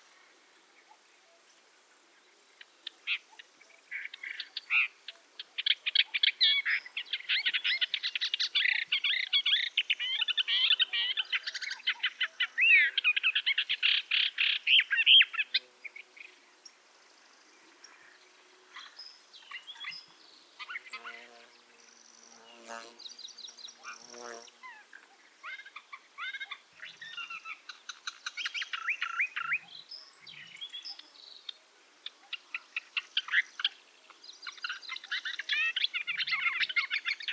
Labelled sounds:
Thick-billed Warbler (Arundinax aedon)
- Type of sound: song